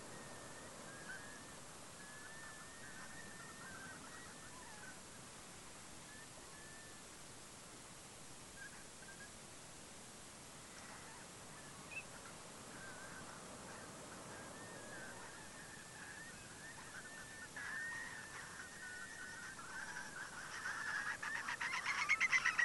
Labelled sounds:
Eurasian Whimbrel (Numenius phaeopus)
- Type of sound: chatter